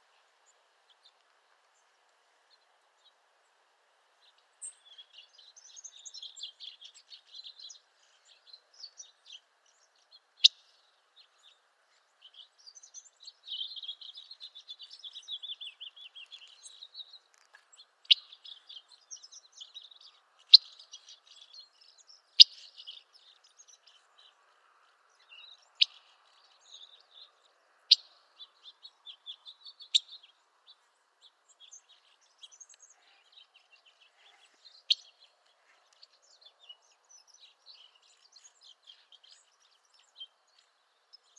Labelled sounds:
Dickcissel (Spiza americana)
- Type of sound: call